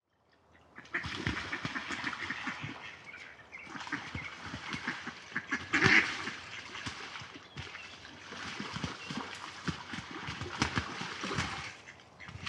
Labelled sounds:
Mallard (Anas platyrhynchos)
- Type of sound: call
- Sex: female, male
- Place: Fårskäret, Nordmaling Municipality, Västerbottens län, Sweden
- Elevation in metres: 0
- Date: 2023-05-03 18:00